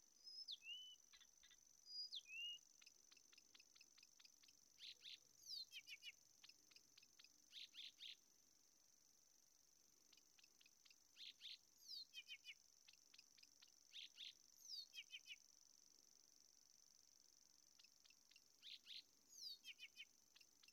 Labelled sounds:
Blyth's Reed Warbler (Acrocephalus dumetorum)
- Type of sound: song